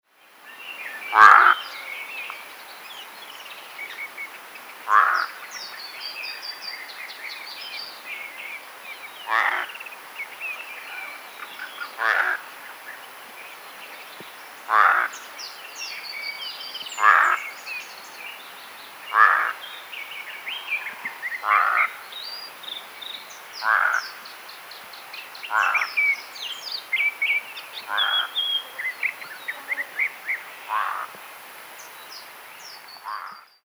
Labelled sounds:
Pied Crow (Corvus albus)
- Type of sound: call
- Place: Vaalkop Dam, Bird Sanctuary section, North West, South Africa
- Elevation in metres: 1000
- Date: 2015-12-26 09:30
- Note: Calls from a patroling crow flying over the woodland